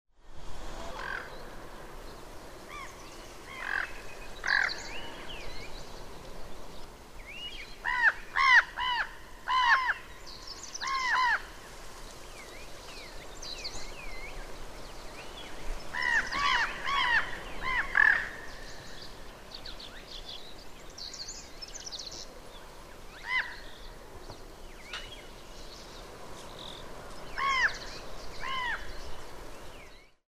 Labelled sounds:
Fan-tailed Raven (Corvus rhipidurus)
- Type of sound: call
- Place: Dhofar, Tawi Atayr, Oman
- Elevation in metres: 600
- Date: 2023-01-26 08:00